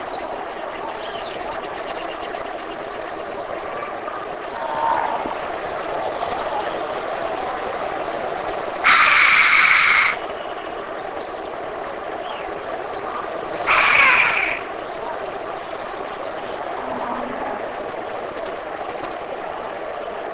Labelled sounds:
Harris's Hawk (Parabuteo unicinctus)
- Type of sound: song
- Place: Llanos - Hato El Cedral, Venezuela
- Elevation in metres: 50